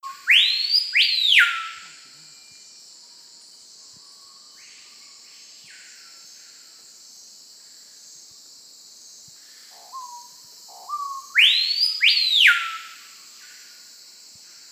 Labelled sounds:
Screaming Piha (Lipaugus vociferans)
- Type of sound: song
- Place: Reserva Natural Palmarí, Rio Javarí, AM, Brazil
- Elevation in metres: 80
- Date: 2018-08-18 09:00